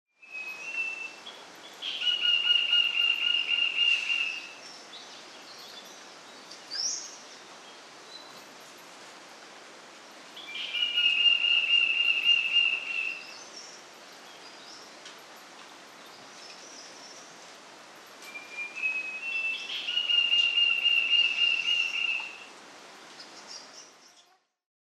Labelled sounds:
Drongo Fantail (Chaetorhynchus papuensis)
- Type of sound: call
- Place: Bilbilokabip, Ok Tedi headwaters, Western Province, Papua New Guinea
- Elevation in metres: 1775
- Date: 2013-02-18 08:45